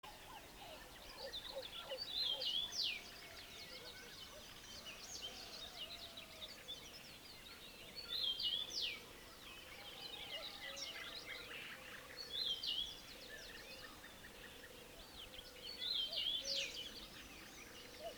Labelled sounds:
Common Rosefinch (Carpodacus erythrinus)
- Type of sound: song, laughter-call
- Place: Embulatovo, Buinsky District, Republic of Tatarstan, Russian Federation
- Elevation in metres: 90
- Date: 2023-06-17 04:30